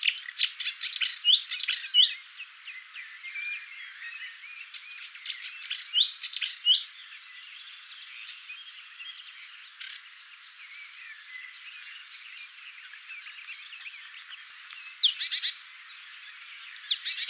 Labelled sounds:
Marsh Warbler (Acrocephalus palustris)
- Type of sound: song